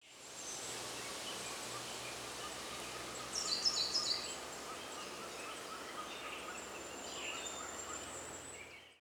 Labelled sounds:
Golden Eagle (Aquila chrysaetos)
- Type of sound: flight call
- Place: Nébias, Aude, Occitanie, France
- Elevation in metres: 700
- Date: 2021-05-16 12:00
- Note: High-pass filtered (500Hz, 6dB). dc-r302 + em272 xlr clippy stereo